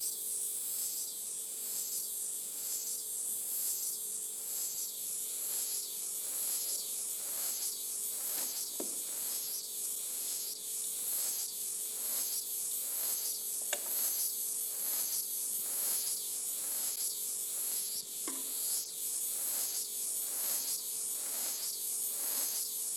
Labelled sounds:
Stripe-winged Grasshopper (Stenobothrus lineatus)
- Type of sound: courtship song
- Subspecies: lineatus
- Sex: male
- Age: adult
- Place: Nordrhein-Westfalen, Breiniger Berg bei Aachen (laboratory breeding), Germany
- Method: studio recording